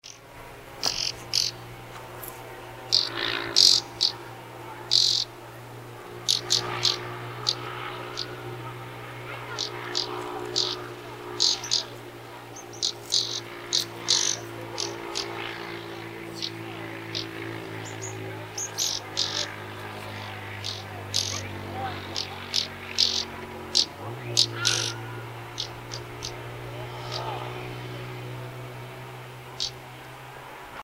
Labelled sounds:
African Stonechat (Saxicola torquatus)
- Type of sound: call
- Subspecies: salax
- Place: Mount Oku, Bamenda Highlands, Cameroon
- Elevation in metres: 2200
- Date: 2012-03-05
- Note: Several female plumaged birds moving through short grass and bushes